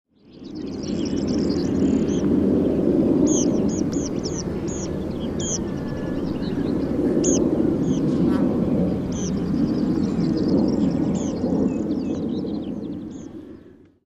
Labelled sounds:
Tree Pipit (Anthus trivialis)
- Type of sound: call
- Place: Kirschgartshausen, Mannheim, Germany
- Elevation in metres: 97
- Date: 2011-04-21 12:00